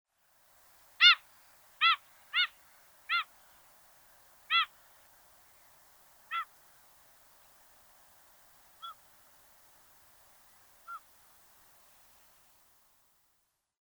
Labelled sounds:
Olrog's Gull (Larus atlanticus)
- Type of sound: call
- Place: Albufera Mar Chiquita, provincia Buenos Aires, Argentina
- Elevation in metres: 1
- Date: 2005-07-17
- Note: Two or three individuals, one inmature